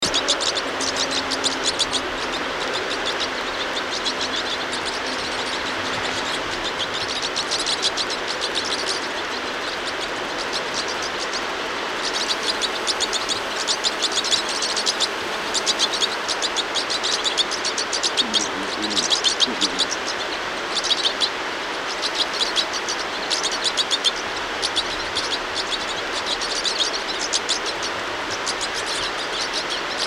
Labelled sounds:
Red Crossbill (Loxia curvirostra)
- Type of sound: call
- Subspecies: himalayensis
- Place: Nubi on Trongsa-Yoolongla highway, Bhutan
- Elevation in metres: 2900
- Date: 2019-11-11 15:32
- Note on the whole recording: A flock of about 8 birds